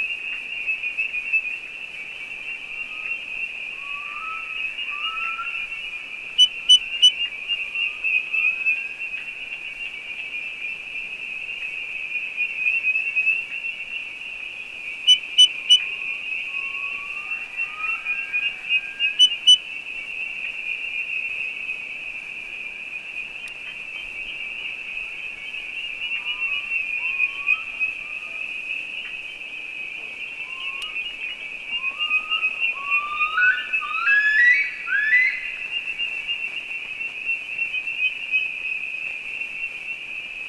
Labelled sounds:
Band-tailed Guan (Penelope argyrotis)